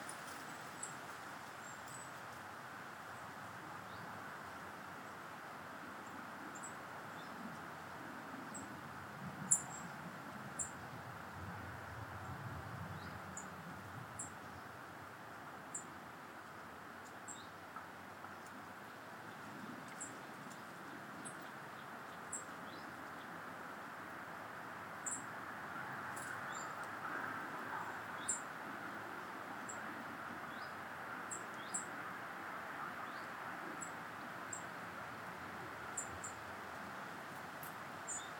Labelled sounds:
Song Thrush (Turdus philomelos)
- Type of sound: call, flight call
- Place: Bobingen / Schwettinger -in Bayern, Germany
- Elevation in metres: 516
- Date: 2019-09-30